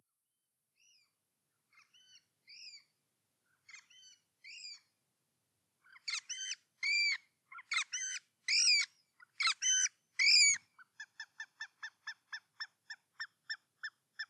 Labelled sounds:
White-tailed Ptarmigan (Lagopus leucura)
- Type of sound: call, song
- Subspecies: peninsularis
- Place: Yukon, Unorganized, Yukon, Yukon Territory, Canada
- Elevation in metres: 1700
- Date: 2018-06-07 07:15
- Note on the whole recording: Likely the same individual as: XC431762